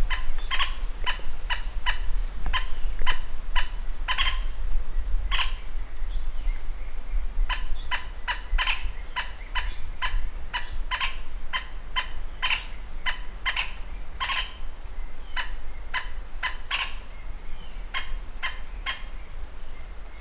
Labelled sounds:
Pale-billed Woodpecker (Campephilus guatemalensis)
- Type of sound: call